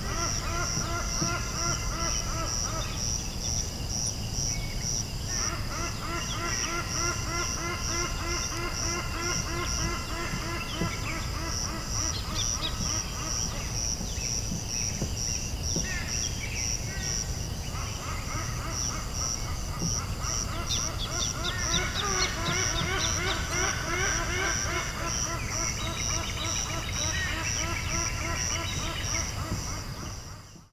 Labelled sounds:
Black-and-white-casqued Hornbill (Bycanistes subcylindricus)